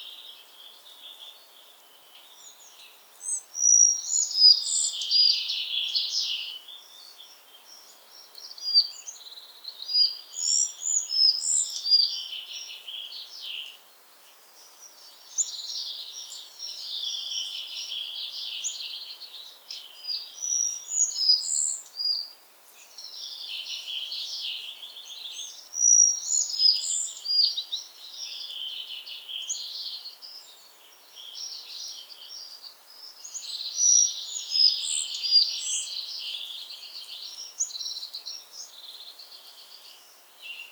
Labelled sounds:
Collared Flycatcher (Ficedula albicollis)
- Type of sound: song